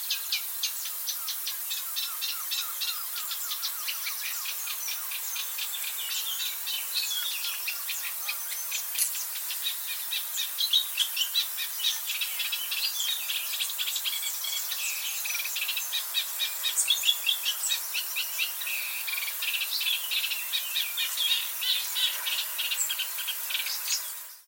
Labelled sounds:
Eurasian Reed Warbler (Acrocephalus scirpaceus)
- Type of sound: song